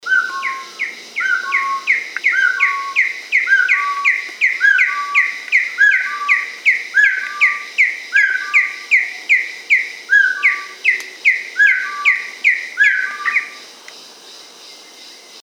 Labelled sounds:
Malayan Partridge (Arborophila campbelli)
- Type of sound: duet, song
- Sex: female, male
- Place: Bukit Fraser, border of Pahang and Selangor, Malaysia
- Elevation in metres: 1200
- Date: 2014-04-05 14:15
- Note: Unfortunately the first one or two phrases were probably missed